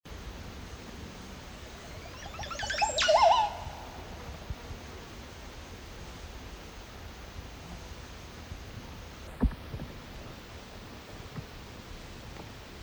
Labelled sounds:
Montezuma Oropendola (Psarocolius montezuma)
- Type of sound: song
- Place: Rio Bravo Research Area, Orange Walk Dist., Belize
- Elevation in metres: 100
- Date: 1994-02-16